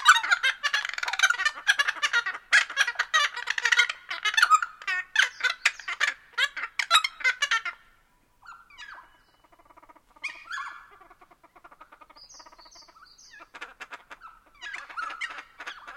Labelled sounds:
Noisy Friarbird (Philemon corniculatus)